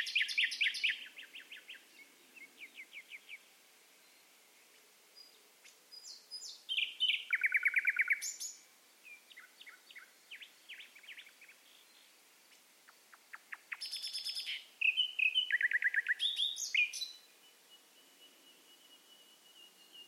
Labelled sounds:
Common Nightingale (Luscinia megarhynchos)
- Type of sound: song